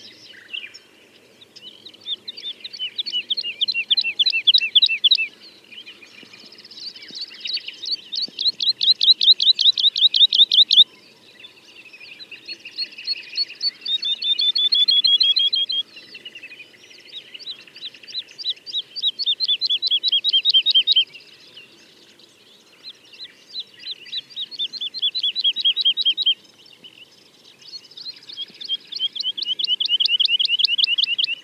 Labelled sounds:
Woodlark (Lullula arborea)
- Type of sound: song